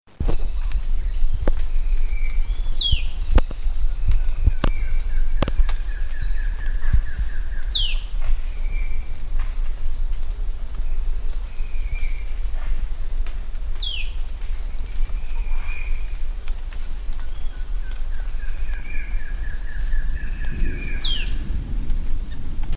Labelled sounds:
White-winged Shrike-Tanager (Lanio versicolor)
- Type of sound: call
- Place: Boca Manu, Madre de Dios, Peru
- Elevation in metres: 280
- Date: 2003-09-16 11:00